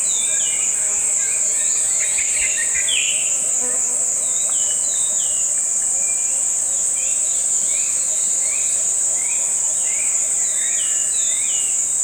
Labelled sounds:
Elegant Tit (Pardaliparus elegans)
- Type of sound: song